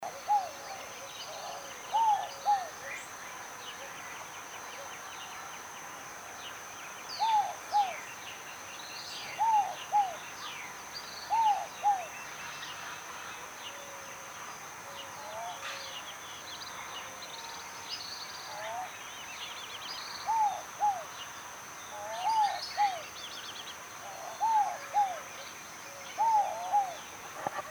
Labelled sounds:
Inca Dove (Columbina inca)
- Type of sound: song
- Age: adult
- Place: La Paz, Departamento de La Paz, Honduras
- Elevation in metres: 600
- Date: 2020-06-22 07:00
- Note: Grabado en las lagunas de oxidación de La Paz, micrófono utilizado: Sennheiser ME66/K6 con windshield Auray WSS-2012 conectado a una Olympus LS-P4